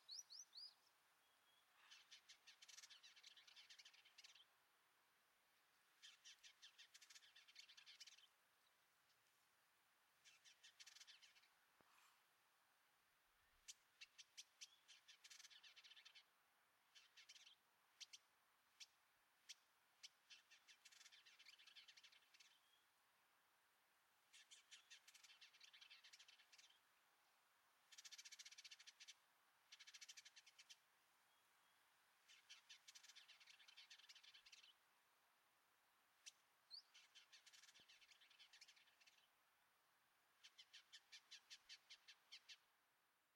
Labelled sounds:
Village Indigobird (Vidua chalybeata)
- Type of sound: song